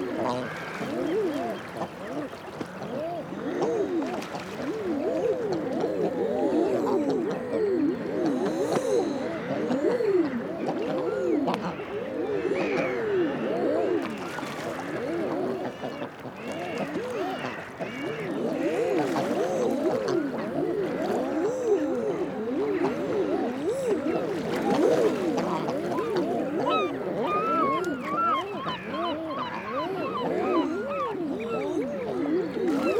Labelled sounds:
Common Eider (Somateria mollissima)
- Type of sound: call